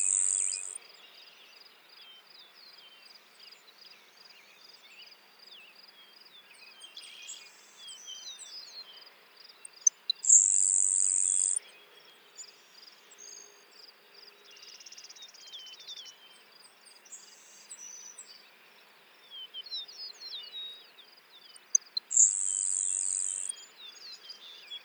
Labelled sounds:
Grasshopper Sparrow (Ammodramus savannarum)
- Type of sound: song